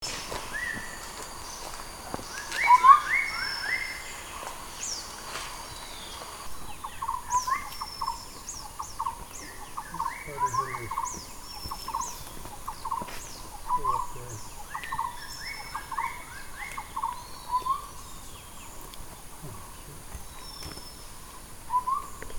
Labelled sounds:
Sunda Scimitar Babbler (Pomatorhinus bornensis)
- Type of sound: call
- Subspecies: occidentalis
- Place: Bukit Fraser, border of Pahang and Selangor, Malaysia
- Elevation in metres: 1200
- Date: 2010-03-12 09:00